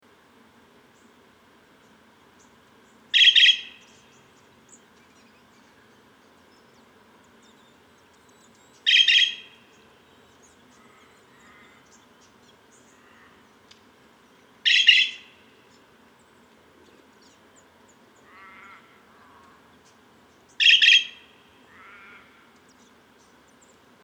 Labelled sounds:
Grey Currawong (Strepera versicolor)
- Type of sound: call
- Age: adult
- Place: Sheffield, Kentish Council, Tasmania, Australia
- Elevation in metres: 260
- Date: 2020-06-26 09:00